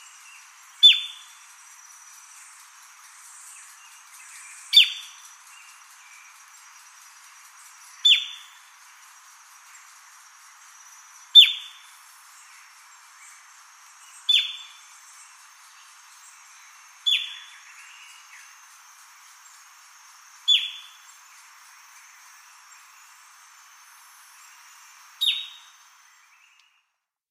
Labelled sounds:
Rufous-capped Antthrush (Formicarius colma)
- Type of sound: call
- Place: Red Trail, Reserva Ecologica Guapiaçu, RJ, Brazil
- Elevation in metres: 500
- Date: 2015-11-29 06:15